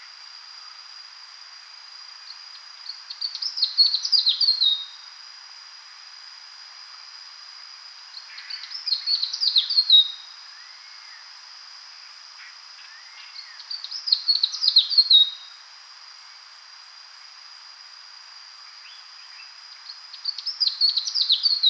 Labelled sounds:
Green Crombec (Sylvietta virens)
- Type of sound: song